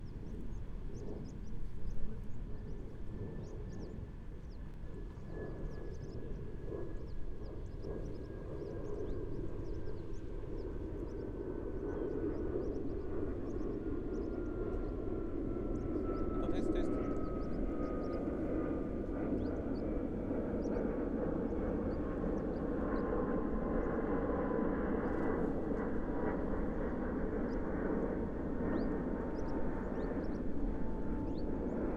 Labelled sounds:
Little Bunting (Emberiza pusilla)
- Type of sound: flight call
- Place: Nabben, Skanör-Falsterbo, Vellinge Municipality, Skåne County, Sweden
- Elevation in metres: 0
- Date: 2023-10-02 07:07